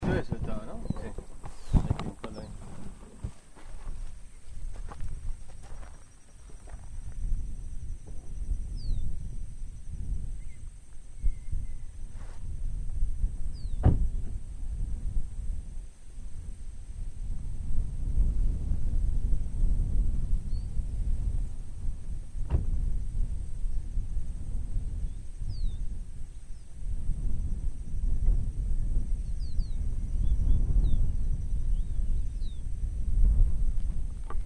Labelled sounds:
Marsh Seedeater (Sporophila palustris)
- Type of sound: song
- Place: Ruta 40 entre 42 y 41, San Martin, Corrientes, Argentina
- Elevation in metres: 50
- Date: 2011-11-30